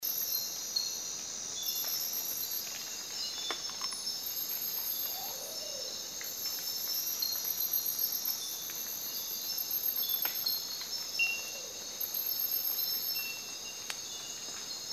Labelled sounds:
Long-tailed Potoo (Nyctibius aethereus)
- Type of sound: call
- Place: Belterra-Pará (Basin 261), Brazil
- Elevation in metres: 120
- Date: 2010-10-20 5:47
- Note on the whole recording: Basin 261 - Flona do Tapajós